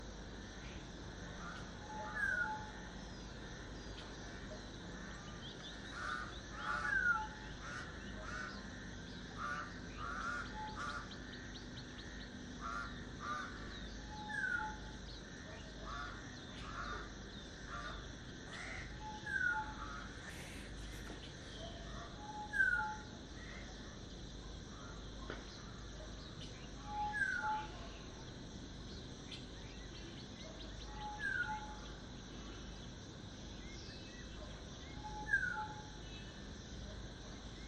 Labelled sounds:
Tropical Boubou (Laniarius major)
- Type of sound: song
- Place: Lubumbashi, Haut-Katanga, Katanga, Congo (Democratic Republic)
- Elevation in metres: 1200
- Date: 2017-12-25 08:00
- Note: City garden